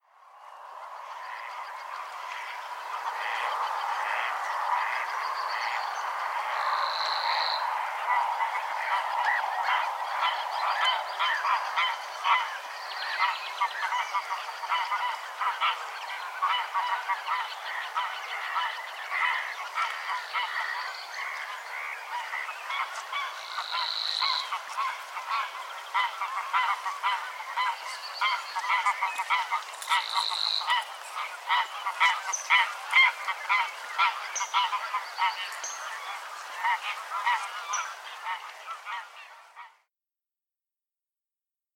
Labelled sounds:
Savi's Warbler (Locustella luscinioides)
- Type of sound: song, subsong
- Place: Hjälstaviken, Sweden
- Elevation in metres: 15
- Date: 2021-05-02 07:30